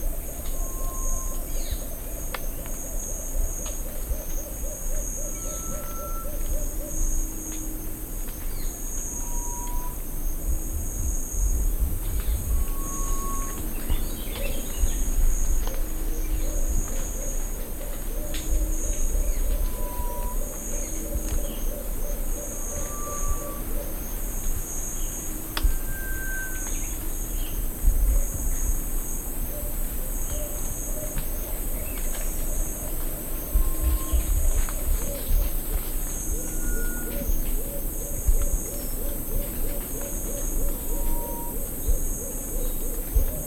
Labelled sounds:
Palau Bush Warbler (Horornis annae)
- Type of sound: song